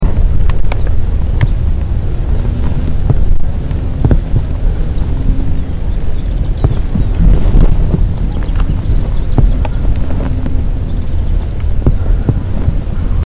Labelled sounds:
Black-tailed Trainbearer (Lesbia victoriae)
- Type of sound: song
- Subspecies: victoriae
- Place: Bosque protector Jerusalem, Pichincha, Ecuador
- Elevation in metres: 2250
- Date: 2009-06-17 9:00